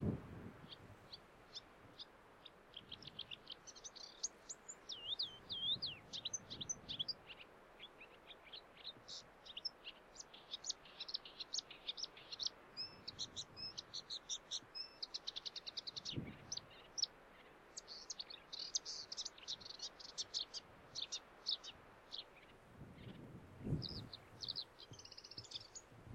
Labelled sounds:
Marsh Warbler (Acrocephalus palustris)
- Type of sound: song
- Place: East Riding of Yorkshire, England, United Kingdom
- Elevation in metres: 3
- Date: 2014-05-29 12:00